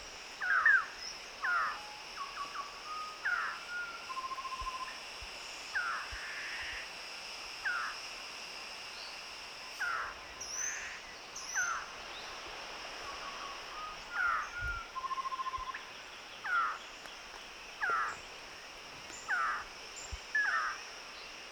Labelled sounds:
Lance-tailed Manakin (Chiroxiphia lanceolata)
- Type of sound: song